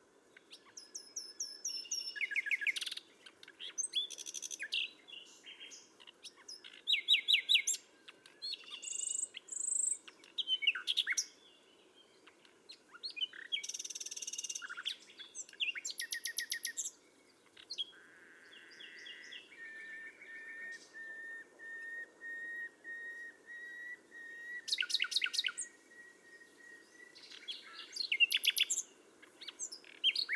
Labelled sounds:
Common Nightingale (Luscinia megarhynchos)
- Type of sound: song